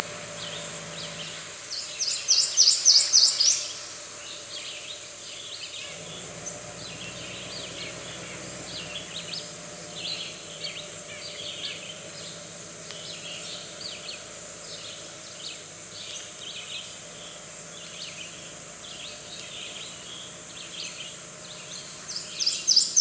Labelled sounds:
Prothonotary Warbler (Protonotaria citrea)
- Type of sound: song
- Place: Rocky Branch, Union Parish, Louisiana, United States
- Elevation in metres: 20
- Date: 2022-07-03 8:30